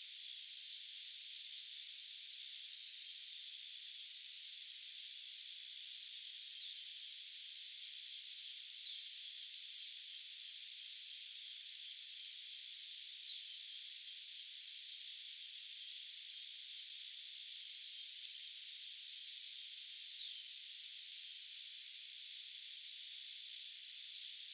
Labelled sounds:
Blue-necked Tanager (Stilpnia cyanicollis)